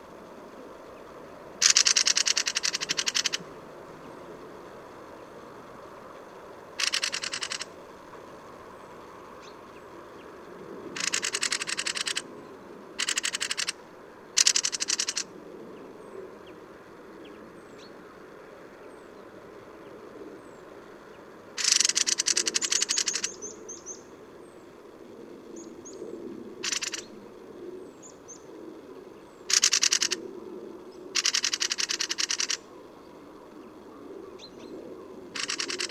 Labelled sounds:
Mistle Thrush (Turdus viscivorus)
- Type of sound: call